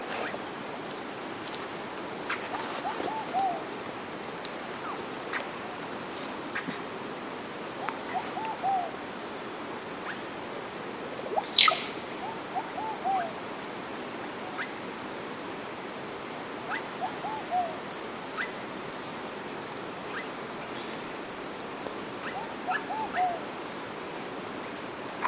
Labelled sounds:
Ruddy Pigeon (Patagioenas subvinacea)
- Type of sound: song
- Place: Santa María, Boyacá, Colombia
- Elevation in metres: 1900
- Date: 2016-05-14 14:50
- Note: Muy vocal después de la lluvia Very vowel after the rain